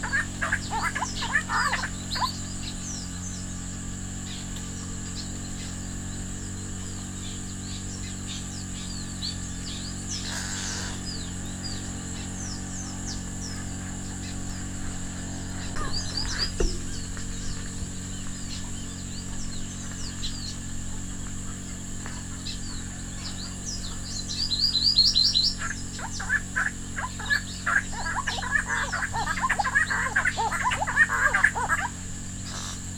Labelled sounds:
Giant Wren (Campylorhynchus chiapensis)
- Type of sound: call